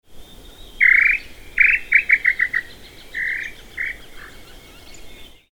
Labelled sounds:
Tataupa Tinamou (Crypturellus tataupa)
- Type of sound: song
- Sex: female, male
- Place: Serra do Arrepio, Brazil
- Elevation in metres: 950
- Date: 2020-08-06 06:30